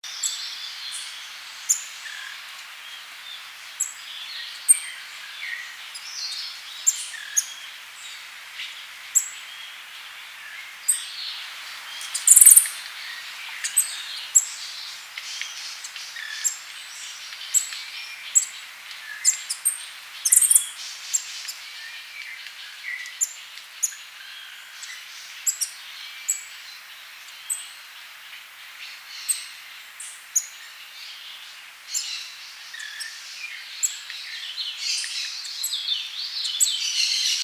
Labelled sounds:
Plain-colored Tanager (Tangara inornata)
- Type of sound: call
- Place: Parque Metropolitano, Panama
- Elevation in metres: 100
- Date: 2010-04-13